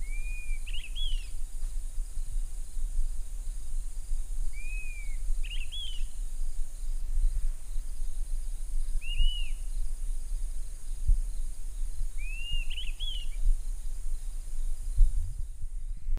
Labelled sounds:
Dusky-capped Flycatcher (Myiarchus tuberculifer)